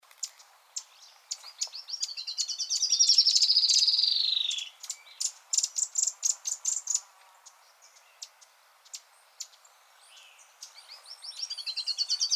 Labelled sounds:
Pale-legged Warbler (Myiothlypis signata)
- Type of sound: call, song
- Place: 'Siberia' NE of Empalme, Santa Cruz dept., Bolivia
- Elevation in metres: 2530
- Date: 2009-09-18 07:30
- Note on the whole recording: Response to playback; a pair about 3-4m up in low fairly humid forest along road on S side of ridgecrest